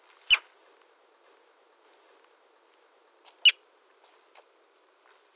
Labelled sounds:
Arctic Tern (Sterna paradisaea)
- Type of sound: call
- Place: Allaikhovsky District, Sakha Republic, Russian Federation
- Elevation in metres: 10
- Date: 2017-07-08 16:00